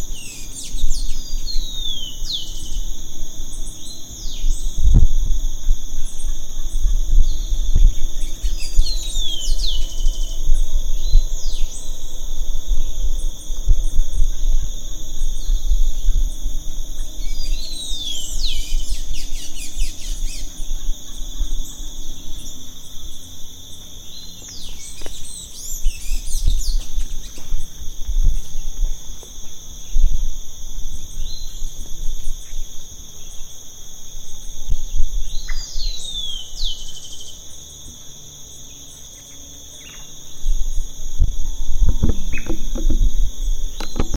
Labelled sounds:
Palm Tanager (Thraupis palmarum)
- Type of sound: song